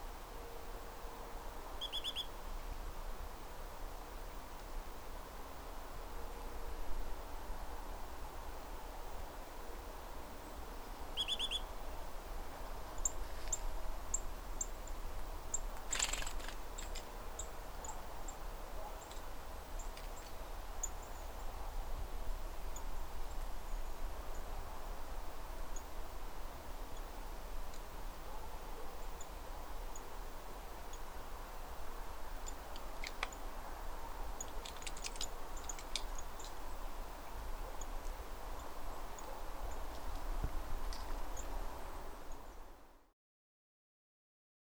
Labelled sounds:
Eurasian Nuthatch (Sitta europaea)
- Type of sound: call